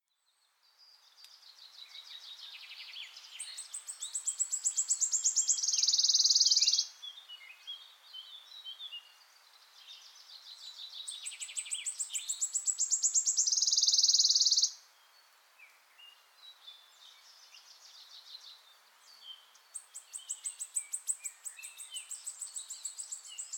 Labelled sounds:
Wood Warbler (Phylloscopus sibilatrix)
- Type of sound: song
- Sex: male
- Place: Otterlo, Ede, Gelderland, Netherlands
- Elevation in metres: 30
- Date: 2020-05-16 15:00